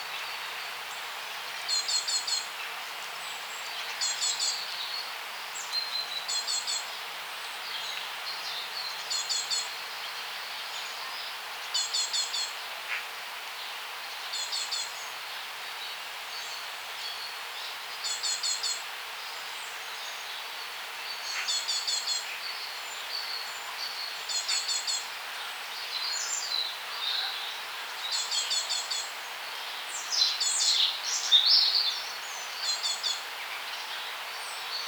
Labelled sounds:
Great Tit (Parus major)